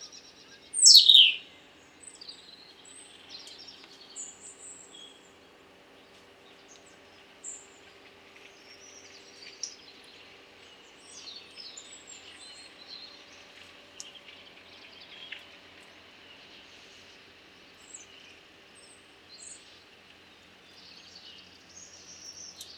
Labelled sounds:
Red-breasted Flycatcher (Ficedula parva)
- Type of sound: call